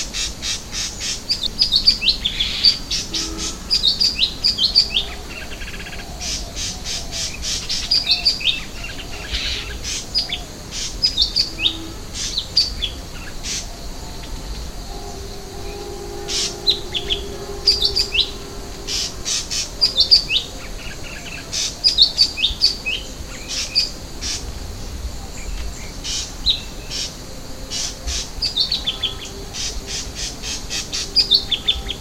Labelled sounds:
Golden-fronted Leafbird (Chloropsis aurifrons)